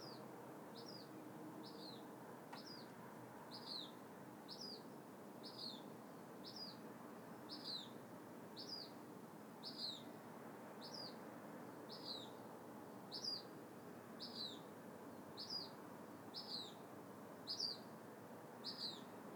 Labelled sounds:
Black Phoebe (Sayornis nigricans)
- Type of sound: call